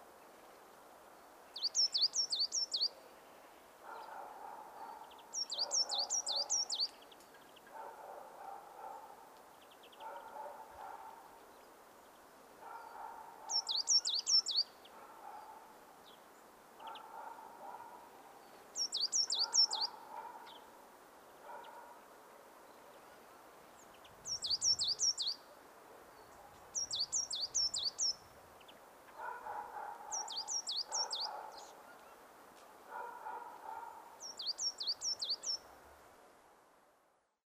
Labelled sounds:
Coal Tit (Periparus ater)
- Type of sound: song